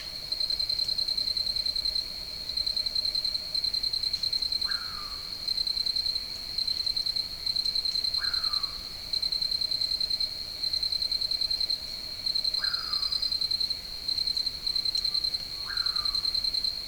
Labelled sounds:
Ocellated Poorwill (Nyctiphrynus ocellatus)
- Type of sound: song